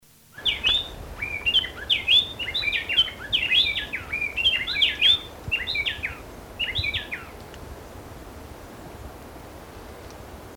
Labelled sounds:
Bar-winged Wood Wren (Henicorhina leucoptera)
- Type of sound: duet
- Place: Zamora-Chinchipe: left bank Río Numpatakaime (C. Plateado trail camp 1), Ecuador
- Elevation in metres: 1680
- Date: 2012-08-19 07:15